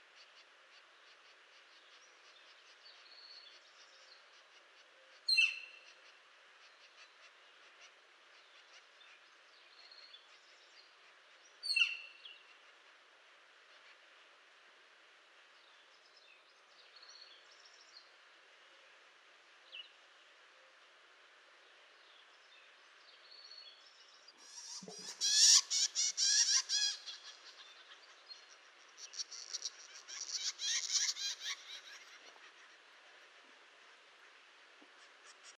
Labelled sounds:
Northern Flicker (Colaptes auratus)